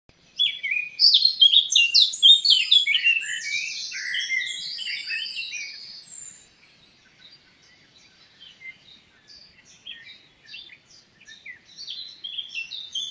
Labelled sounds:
Eurasian Blackcap (Sylvia atricapilla)
- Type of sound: song
- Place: Dahme-Spreewald (near Heidesee), Brandenburg, Germany
- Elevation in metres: 30
- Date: 2015-06-10 04:22